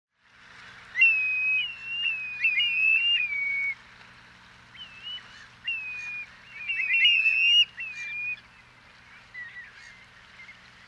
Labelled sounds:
Grey Plover (Pluvialis squatarola)
- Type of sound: call
- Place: Nieuwpoort, West Flanders, Flanders, Belgium
- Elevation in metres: 10
- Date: 2021-03-02 08:30